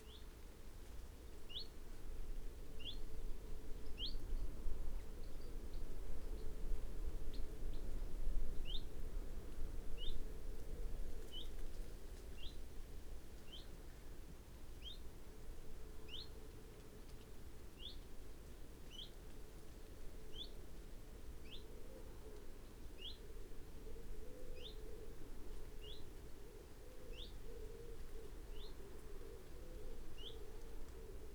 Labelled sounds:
Common Chiffchaff (Phylloscopus collybita)
- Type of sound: call
- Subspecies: collybita
- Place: Ryedale District, (near West Lutton), North Yorkshire, England, United Kingdom
- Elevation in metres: 90
- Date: 2021-07-17 07:01
- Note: Chiffchaff call ... not edited ... background noise